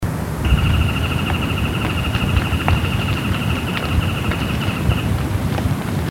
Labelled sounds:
Chusquea Tapaculo (Scytalopus parkeri)
- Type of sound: song
- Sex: male
- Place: Loja: Cajanuma, Ecuador
- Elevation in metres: 2900
- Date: 1987-06-23
- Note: Collected (ZMUC 80059). Tape ref. 1987 IXA 47-48